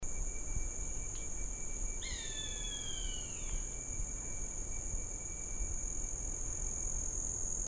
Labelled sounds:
Short-tailed Hawk (Buteo brachyurus)
- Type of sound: call
- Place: Nuevo Mundo, Resguardo Indígena Jardín de la Sierra, Orito, Putumayo, Colombia
- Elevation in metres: 1000
- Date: 2016-05-23 08:00
- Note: Relatively big raptor that left its canopy perch above our heads and flew towards the valley calling a couple of times. ID thanks to Dusan Brinkhuizen!